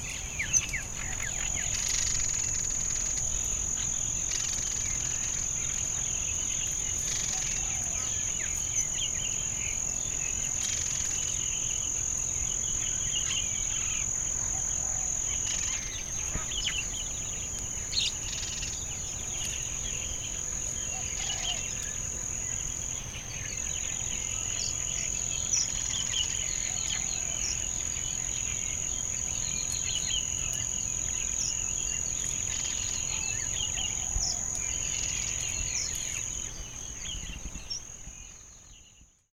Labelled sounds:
Paddyfield Warbler (Acrocephalus agricola)
- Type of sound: call